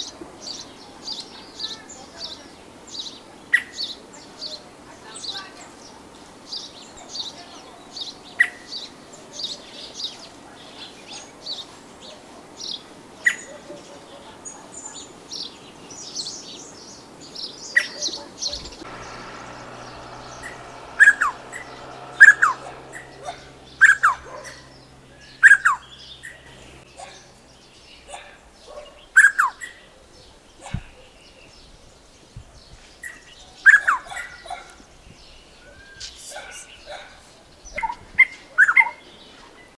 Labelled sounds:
Rusty-cheeked Scimitar Babbler (Pomatorhinus erythrogenys)